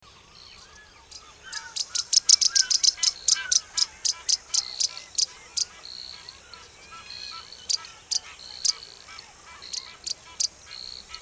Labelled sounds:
Ethiopian Cisticola (Cisticola lugubris)
- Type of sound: song
- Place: Lake Ziway, Ethiopia
- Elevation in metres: 1600
- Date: 2014-12-29 17:20
- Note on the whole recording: natural vocalization; song both in flight display and while perched from one of a pair in a wet sedge marsh, adjacent to the lake